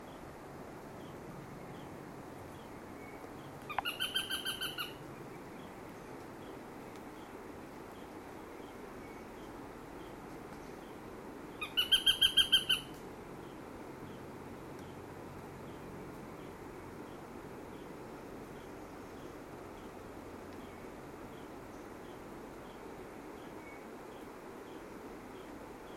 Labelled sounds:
Narino Tapaculo (Scytalopus vicinior)
- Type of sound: song?
- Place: RNA Las Tangaras, Choco, Colombia
- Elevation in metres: 750
- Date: 2011-02-06 11:20
- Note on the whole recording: Natural vocalisation. Distance to mic from 2-4m, seen